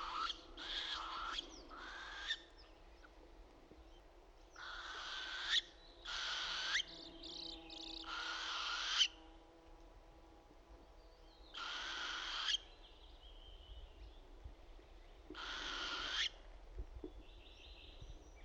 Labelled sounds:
Northern Hawk-Owl (Surnia ulula)
- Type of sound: call